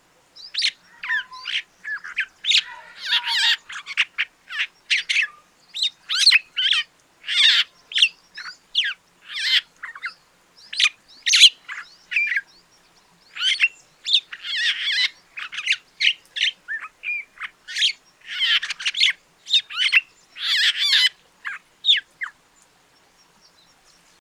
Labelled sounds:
Greater Blue-eared Starling (Lamprotornis chalybaeus)
- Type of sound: song